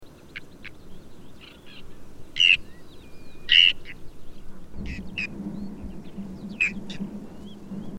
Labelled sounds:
White-winged Tern (Chlidonias leucopterus)
- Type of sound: call, flight call
- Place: Narew River Valley (near Wizna), Podlaskie Voivodeship, Poland
- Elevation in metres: 100
- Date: 2014-04-25 10:30
- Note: habitat: flooded meadows in river valley behaviour: birds searching for food over a flooded meadow